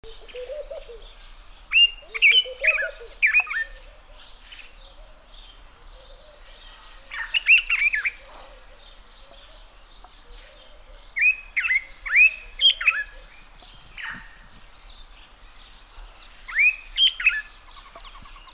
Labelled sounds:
Laughing Dove (Spilopelia senegalensis)
- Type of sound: song
- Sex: male
- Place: Kalahari Anib Lodge area, Namibia
- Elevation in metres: 1208
- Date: 2013-10-27 07:24